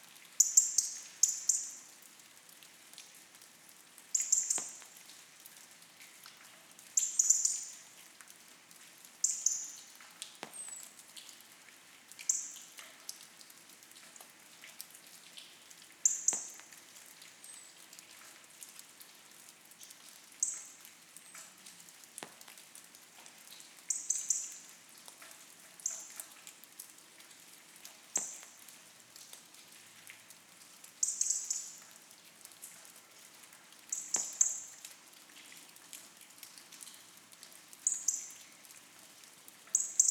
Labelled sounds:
European Robin (Erithacus rubecula)
- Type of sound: call